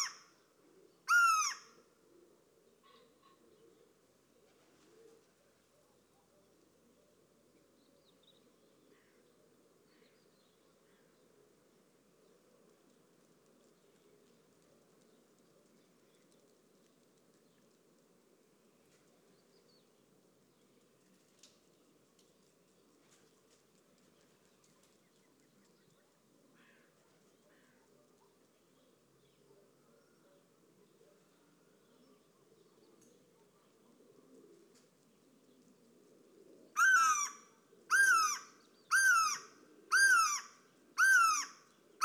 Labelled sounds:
Great Spotted Cuckoo (Clamator glandarius)
- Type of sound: song